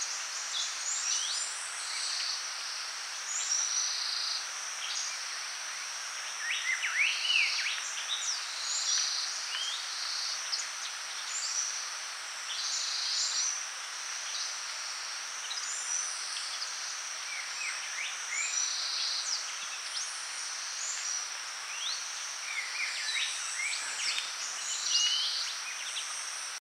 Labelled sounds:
Yellow-bellied Whistler (Pachycephala philippinensis)
- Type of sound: song